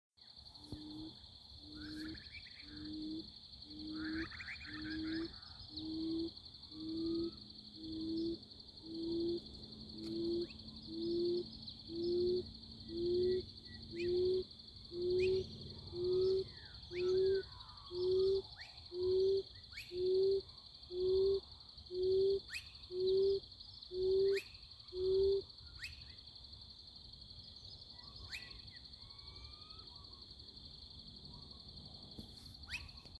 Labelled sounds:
Red-backed Buttonquail (Turnix maculosus)
- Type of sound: drumming, song
- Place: Rush Creek, Moreton Bay Region, Queensland, Australia
- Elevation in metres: 80
- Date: 2021-12-21 07:00
- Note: Recorded in wet-grass near a local road-intersection using an audiomoth, was unsure of the taxa until I saw a female earlier the following month in the same location